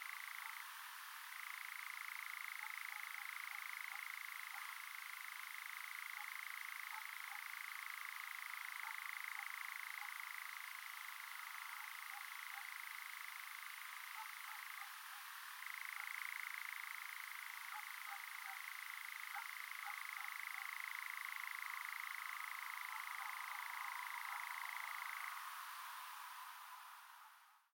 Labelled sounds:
European Nightjar (Caprimulgus europaeus)
- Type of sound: song